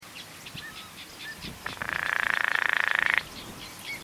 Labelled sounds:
Baillon's Crake (Zapornia pusilla)
- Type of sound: call
- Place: Parkeerterrein wandelroute Waverhoek (near Waverveen), De Ronde Venen, Utrecht, Netherlands
- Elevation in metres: -10
- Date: 2013-06-02 10:00